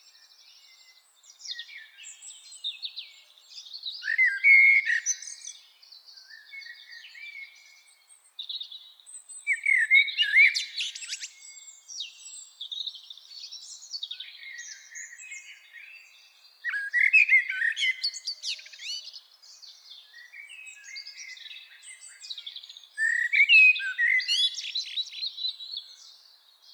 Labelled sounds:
Common Blackbird (Turdus merula)
- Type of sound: dawn song